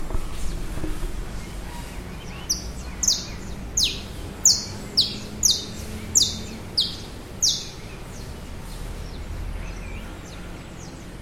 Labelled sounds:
Saffron Finch (Sicalis flaveola)
- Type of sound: song
- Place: Guaduas, Guaduas, Cundinamarca, Colombia
- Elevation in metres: 1000
- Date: 2017-02-13 05:00
- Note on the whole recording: One individual was seen in the garden within the hotel. Recording distance was 4 meters